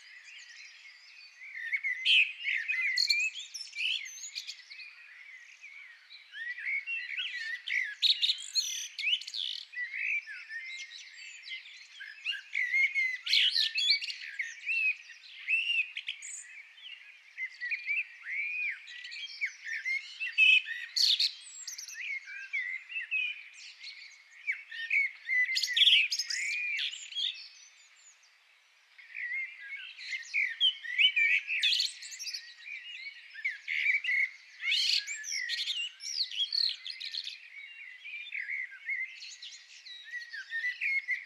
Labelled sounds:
Common Blackbird (Turdus merula)